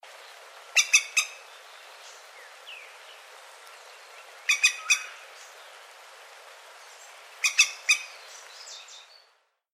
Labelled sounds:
White-tailed Jay (Cyanocorax mystacalis)
- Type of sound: call
- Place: Jorupe reserve, east of Macará, Loja, Ecuador
- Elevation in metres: 700
- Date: 2015-01-18 10:00